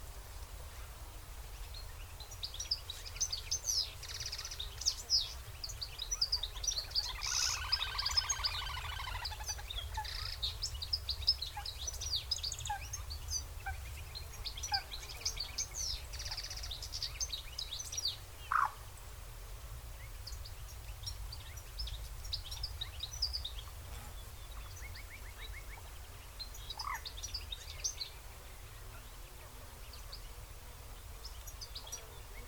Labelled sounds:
European Goldfinch (Carduelis carduelis)